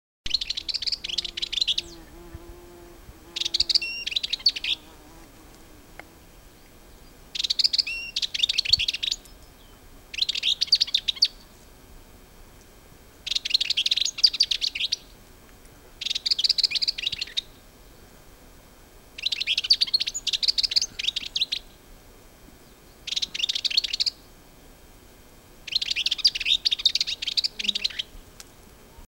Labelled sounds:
Rüppell's Warbler (Curruca ruppeli)
- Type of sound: song
- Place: Korkuteli, Antalya, Turkey
- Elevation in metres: 700
- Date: 2011-05-27 09:00